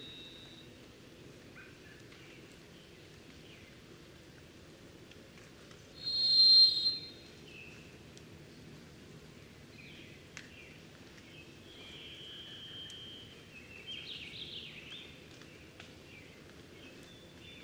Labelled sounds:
Varied Thrush (Ixoreus naevius)
- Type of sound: song